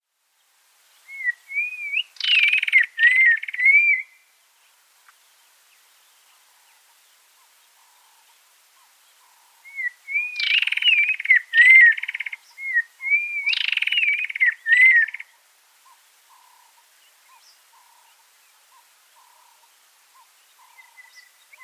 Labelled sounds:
Black-crowned Tchagra (Tchagra senegalus)
- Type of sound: duet, song
- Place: Near Martindale, Eastern Cape, South Africa
- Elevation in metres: 240
- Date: 2021-08-21 08:22
- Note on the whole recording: Pair calling from fairly open roadside scrub